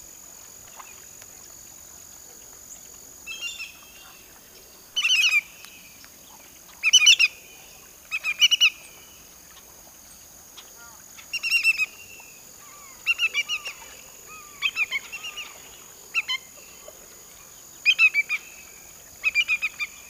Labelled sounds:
Greater Yellowlegs (Tringa melanoleuca)